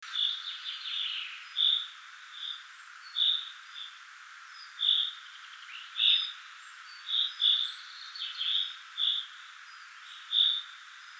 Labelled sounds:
Common Chaffinch (Fringilla coelebs)
- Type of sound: call, song
- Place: Fischach (near Augsburg), Schwaben, Bayern, Germany
- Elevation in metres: 500
- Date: 2016-06-27 16:00